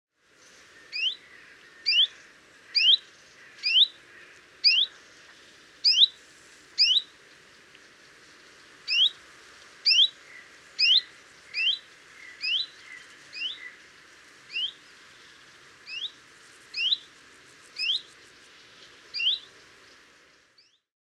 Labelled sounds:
Common Chiffchaff (Phylloscopus collybita)
- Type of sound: call
- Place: Bruinbos, Munte, Oost--Vlaanderen, Belgium
- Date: 2011-08-02